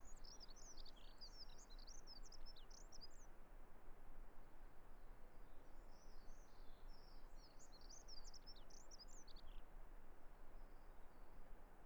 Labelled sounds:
Dunnock (Prunella modularis)
- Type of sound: song
- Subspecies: mabbotti
- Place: Aguas Tuertas, Huesca, Aragón, Spain
- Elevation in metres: 1600
- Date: 2019-04-21 10:00